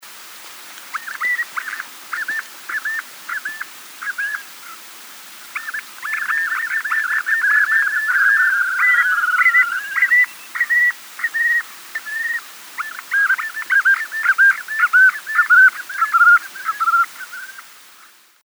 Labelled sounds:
White-eared Puffbird (Nystalus chacuru)
- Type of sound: duet, song
- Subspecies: chacuru
- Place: Guiné, Bahia, Brazil
- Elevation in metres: 1000
- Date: 1999-05-09 13:57
- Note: Grassland with scattered bushes